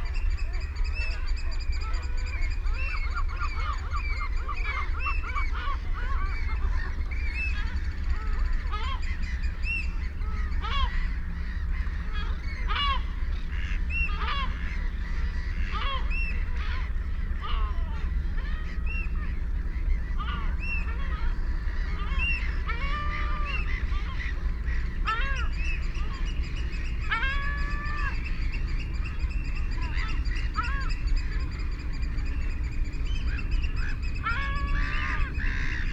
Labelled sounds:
Black-headed Gull (Chroicocephalus ridibundus)